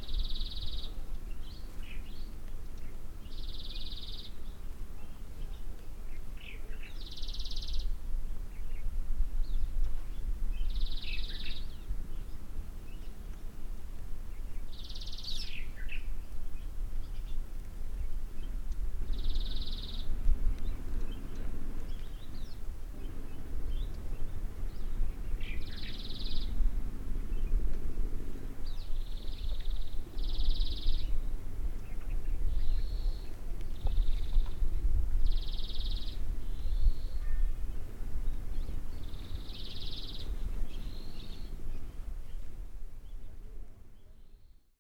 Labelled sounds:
Yemen Serin (Crithagra menachensis)
- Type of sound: song